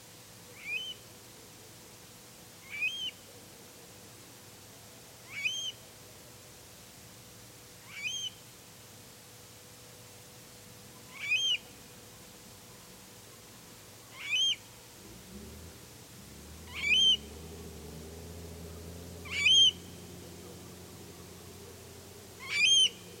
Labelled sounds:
Eurasian Stone-curlew (Burhinus oedicnemus)
- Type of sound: call, flight call
- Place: Province de Boulemane, Fès-Meknès, Morocco
- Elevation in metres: 950
- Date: 2020-04-04 03:05